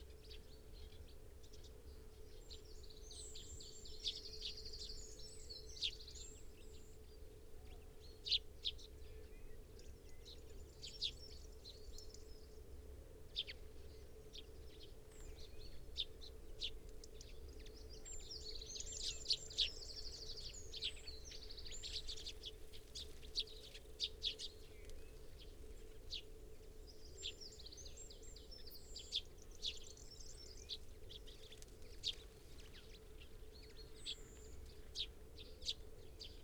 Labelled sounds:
Eurasian Tree Sparrow (Passer montanus)